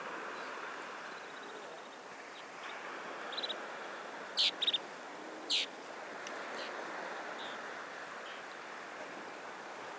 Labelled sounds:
Snow Bunting (Plectrophenax nivalis)
- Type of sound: call
- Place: Düne-Nordstrand, Helgoland, Schleswig-Holstein, Germany
- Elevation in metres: 0
- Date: 2022-10-31 11:30